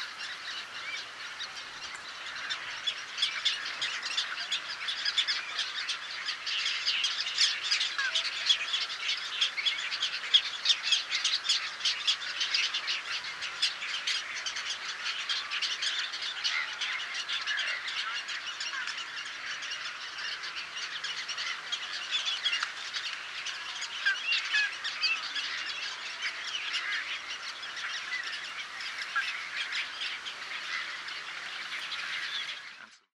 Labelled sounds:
Western Cattle Egret (Bubulcus ibis)